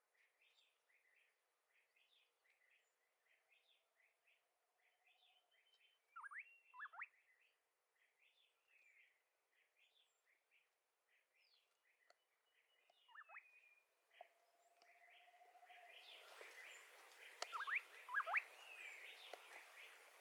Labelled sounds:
Plain-tailed Wren (Pheugopedius euophrys)